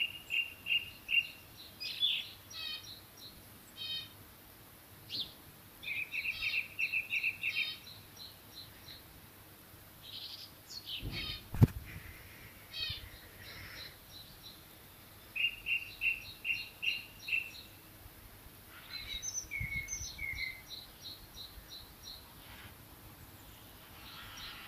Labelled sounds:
Song Thrush (Turdus philomelos)
- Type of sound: subsong